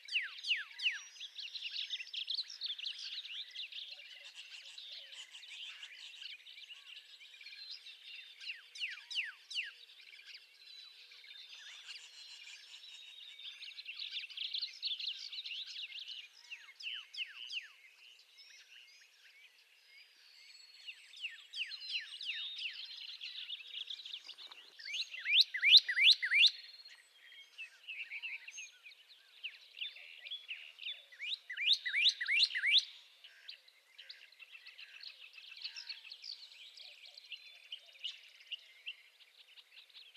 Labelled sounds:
Pyrrhuloxia (Cardinalis sinuatus)
- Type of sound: song